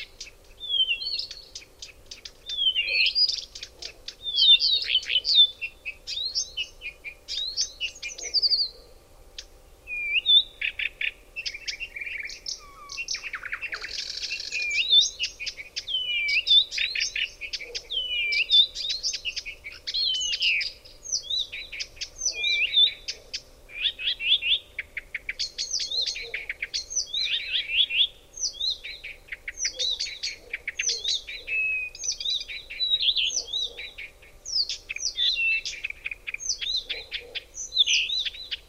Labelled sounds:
Blyth's Reed Warbler (Acrocephalus dumetorum)